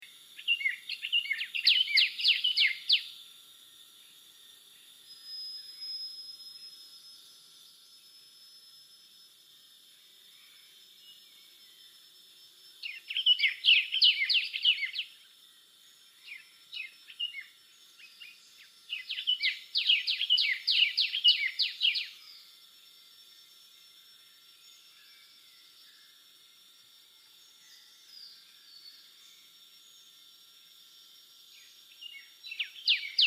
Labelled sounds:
Sooty-capped Babbler (Malacopteron affine)
- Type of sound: song
- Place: Tahan river trail. Taman Negara, Pahang, Malaysia
- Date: 2014-06-04 10:00